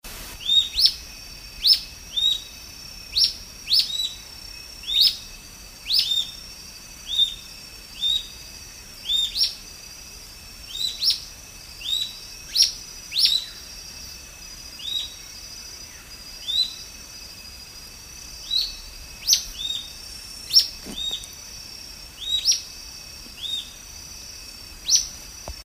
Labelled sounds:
Olivaceous Woodcreeper (Sittasomus griseicapillus)
- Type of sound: call
- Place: Parque Provincial Cruce Caballero, San Pedro, Misiones, Argentina
- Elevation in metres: 650
- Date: 2016-11-30 19:00
- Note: A group of 4 birds calling to each other and foraging in understory of Araucaria forest, about 20ft from me. Amplified with Audacity